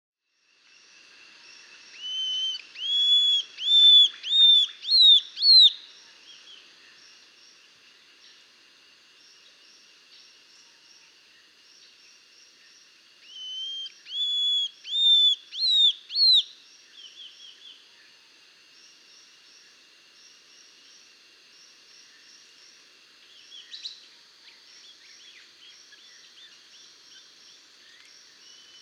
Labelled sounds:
Grey Antwren (Myrmotherula menetriesii)
- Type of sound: song
- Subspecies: cinereiventris
- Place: Brownsberg, Brokopondo, Suriname
- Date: 2014-03-20 09:30